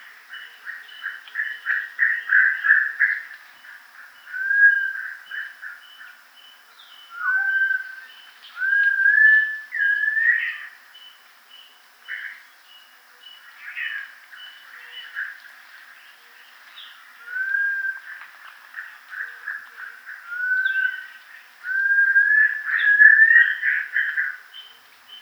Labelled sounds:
Finsch's Rufous Thrush (Stizorhina finschi)
- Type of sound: song